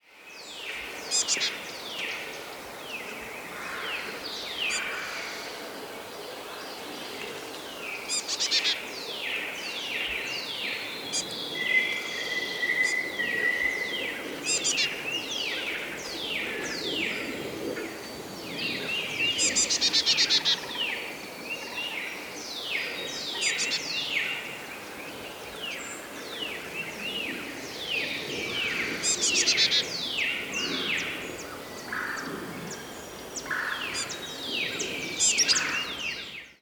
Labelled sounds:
Carolina Chickadee (Poecile carolinensis)
- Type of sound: song
- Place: Lawrence Woods SNP, United States
- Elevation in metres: 320
- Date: 2018-05-06 13:40
- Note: Natural vocalizations from a nest cavity tree near the boardwalk